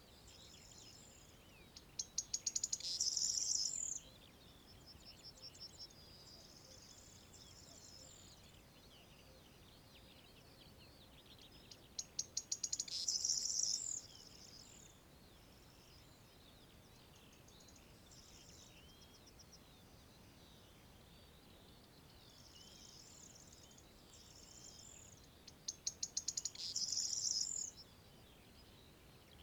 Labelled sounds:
Corn Bunting (Emberiza calandra)
- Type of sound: song